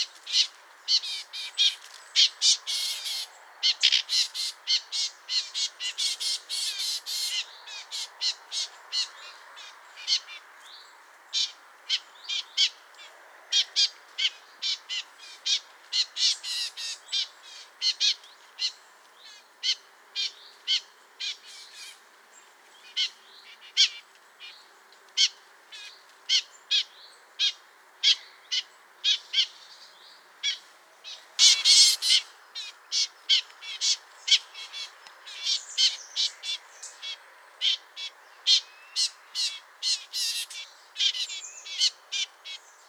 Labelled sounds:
Eurasian Reed Warbler (Acrocephalus scirpaceus)